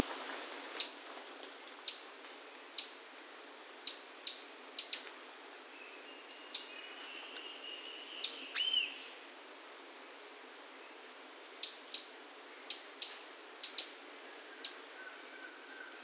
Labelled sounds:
Black-throated Antbird (Myrmophylax atrothorax)
- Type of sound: call
- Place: Near Faz Araçatuba, Lambari D'Oeste, Mato Grosso, Brazil
- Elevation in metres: 220
- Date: 2013-06-19 08:00